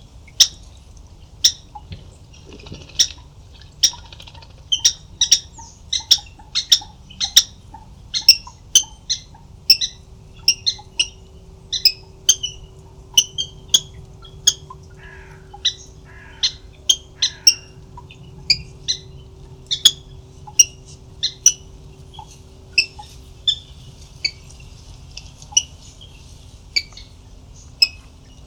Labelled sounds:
Water Rail (Rallus aquaticus)
- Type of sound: call